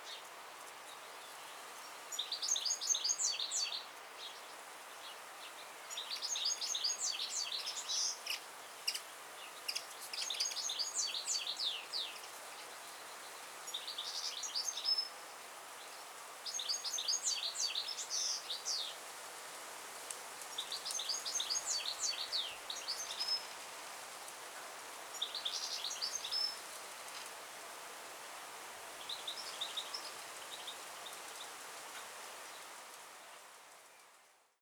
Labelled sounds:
European Goldfinch (Carduelis carduelis)